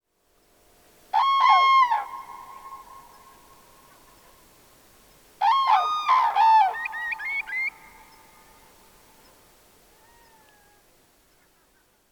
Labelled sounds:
Common Crane (Grus grus)
- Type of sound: call
- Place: Iso Tolkansuo, Utajärvi, Pohjois-Pohjanmaa, Finland
- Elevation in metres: 130
- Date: 2021-07-14 04:55